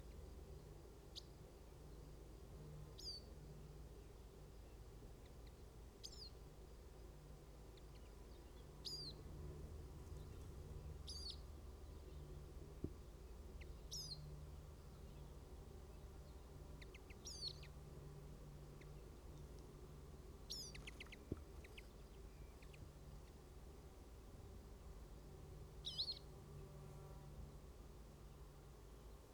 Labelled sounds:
Rock Sparrow (Petronia petronia)
- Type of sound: call
- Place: Puimoisson, Alpes-de-Haute-Provence, Provence-Alpes-Côte d'Azur, France
- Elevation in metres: 650
- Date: 2020-05-05 16:58